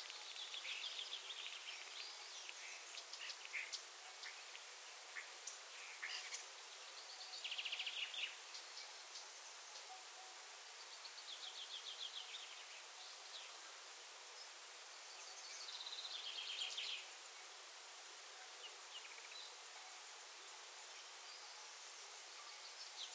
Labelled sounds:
Common Redstart (Phoenicurus phoenicurus)